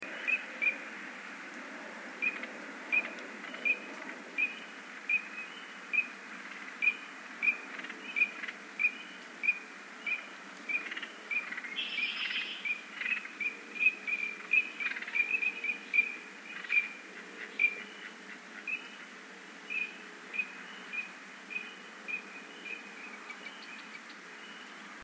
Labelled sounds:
Green-winged Teal (Anas carolinensis)
- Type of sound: call
- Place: Taylor's Refuge, Cinnaminson, NJ, United States
- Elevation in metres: 5
- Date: 2011-02-27
- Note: birds not seen, male burps and female chattering